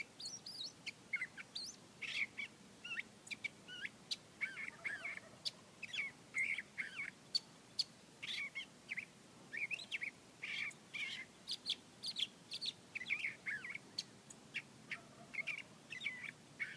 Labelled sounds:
California Thrasher (Toxostoma redivivum)
- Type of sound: song